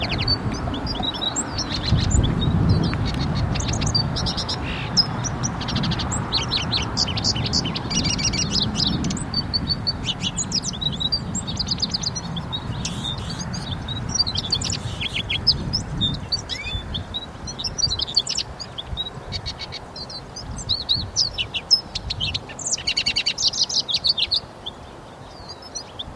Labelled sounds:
Lawrence's Goldfinch (Spinus lawrencei)
- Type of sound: call
- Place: Castaic Lagoon park, Los Angeles County, California, United States
- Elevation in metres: 360
- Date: 2016-03-12 10:20